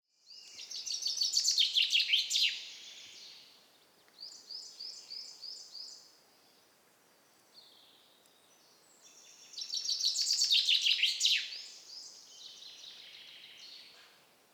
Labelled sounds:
Common Chaffinch (Fringilla coelebs)
- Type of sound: song
- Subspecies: transcaspia
- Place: Makarud, Mazandaran Province, Iran
- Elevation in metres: 1400
- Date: 2022-04-20 08:30